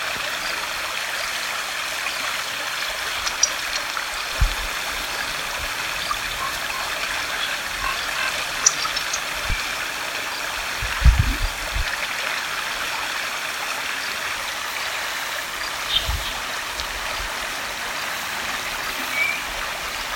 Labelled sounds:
California Quail (Callipepla californica)
- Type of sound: call
- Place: Wenima Wildlife Area, Apache County, Arizona, United States
- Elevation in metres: 2000
- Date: 2018-07-17 13:00
- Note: Same as XC430794